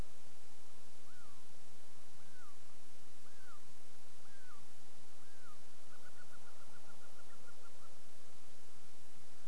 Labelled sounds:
Great Spotted Cuckoo (Clamator glandarius)
- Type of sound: nocturnal flight call
- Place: Sierra de Atienza y Sigüenza (near Alcolea del Pinar), Guadalajara, Castilla-La Mancha, Spain
- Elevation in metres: 1100
- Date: 2021-05-07 23:16